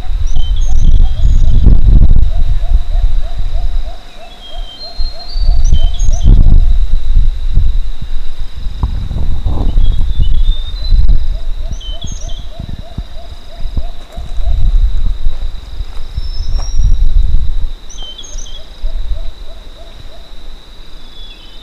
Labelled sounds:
Amboyna Cuckoo-Dove (Macropygia amboinensis)
- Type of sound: song